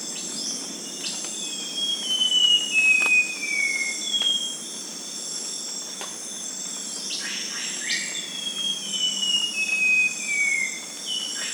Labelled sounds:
Moustached Babbler (Malacopteron magnirostre)